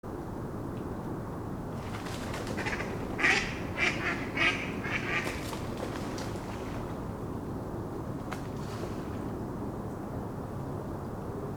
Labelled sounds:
Mallard (Anas platyrhynchos)
- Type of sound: alarm call
- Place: Cheboksary, gorod Cheboksary, Chuvash Republic, Russian Federation
- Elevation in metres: 160
- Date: 2019-09-02 22:30